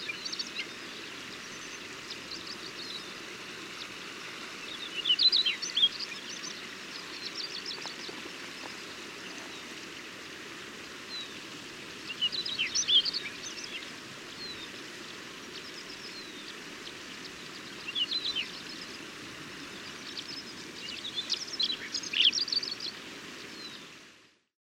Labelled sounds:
Chinese Rubythroat (Calliope tschebaiewi)
- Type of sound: song